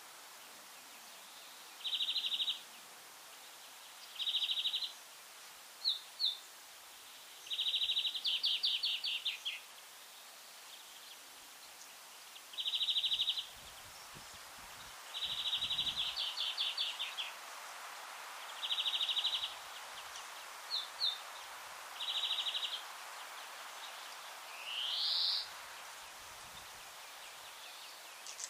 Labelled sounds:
European Greenfinch (Chloris chloris)
- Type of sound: song